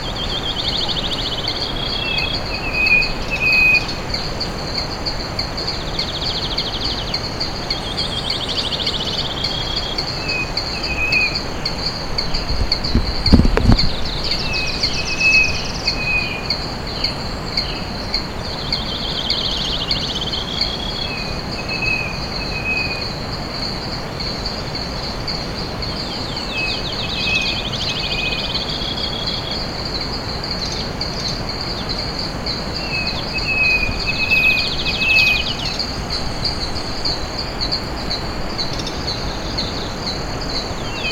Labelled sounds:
Forest Rock Thrush (Monticola sharpei)
- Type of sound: song